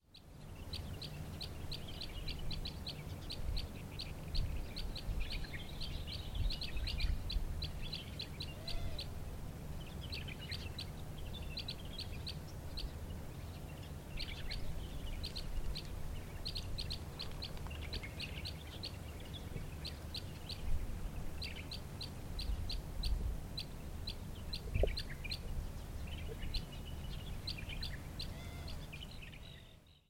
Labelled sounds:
Arabian Green Bee-eater (Merops cyanophrys)
- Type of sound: call
- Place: Lulu Island, Abu Dhabi, United Arab Emirates
- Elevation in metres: 0
- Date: 2015-10-23 09:30
- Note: One calling softly from edge of road